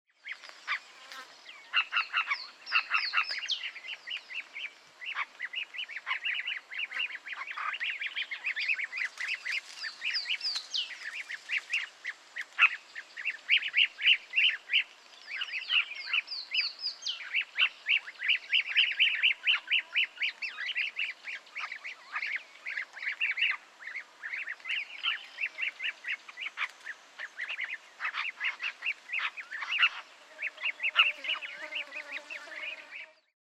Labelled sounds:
Southern Carmine Bee-eater (Merops nubicoides)
- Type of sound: call
- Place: Mutulanganga area, Southern province, Zambia
- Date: 2017-12-05 15:30
- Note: Calls of adults and several begging young in a large tree